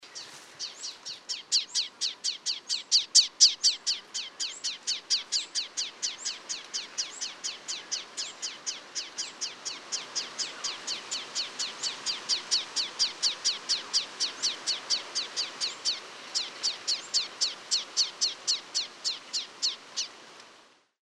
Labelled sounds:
Variable Sunbird (Cinnyris venustus)
- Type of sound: call
- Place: Nyachisala Forest, Kakoma, Mwinilunga, Northwestern Province, Zambia
- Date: 2019-09-18 08:00
- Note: Alarm call